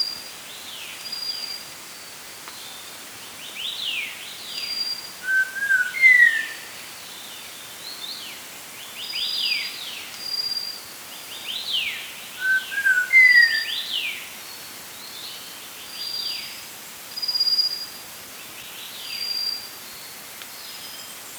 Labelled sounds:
Rusty Laughingthrush (Pterorhinus poecilorhynchus)
- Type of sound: song